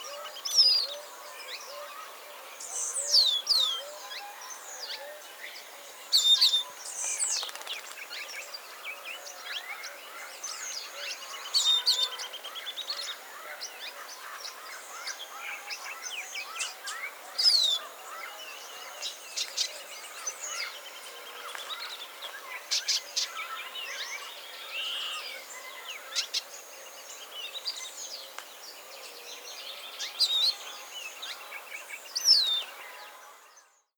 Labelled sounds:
Lesser Goldfinch (Spinus psaltria)
- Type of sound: call
- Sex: female
- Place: Mana Dulce, Cundinamarca, Colombia
- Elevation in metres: 340
- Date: 2020-06-10 08:30
- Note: several call types